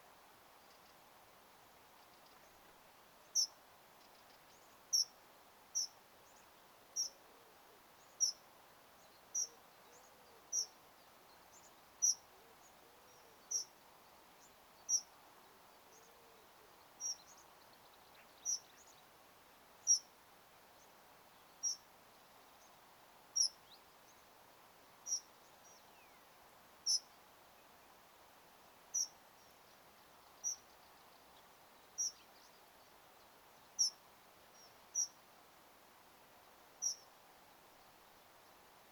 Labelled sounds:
Dunnock (Prunella modularis)
- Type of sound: call
- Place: Marjal dels Moros (Sagunt), Valencia, Comunidad Valenciana, Spain
- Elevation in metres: 0
- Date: 2021-02-15 11:01